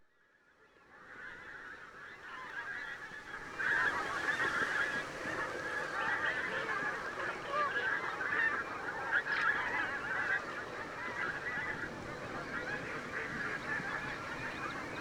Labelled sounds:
Pink-footed Goose (Anser brachyrhynchus)
- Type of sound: flight call
- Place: RSPB Titchwell, Norfolk, England, United Kingdom
- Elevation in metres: 0
- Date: 2022-11-17 15:00